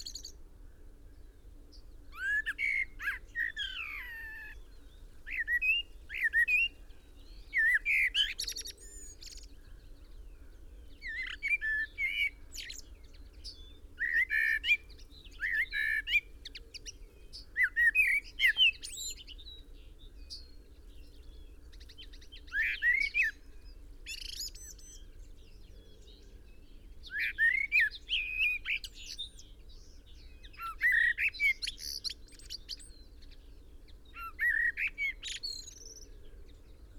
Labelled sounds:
Common Blackbird (Turdus merula)
- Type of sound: song